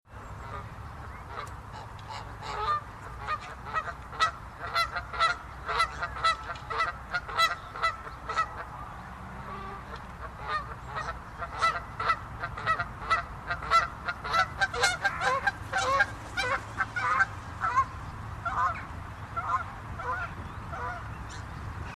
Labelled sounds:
Canada Goose (Branta canadensis)
- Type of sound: call
- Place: Genneper Parken, Eindhoven, Noord-Brabant, Netherlands
- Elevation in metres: 20
- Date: 2019-04-19 16:38
- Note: Traffic sound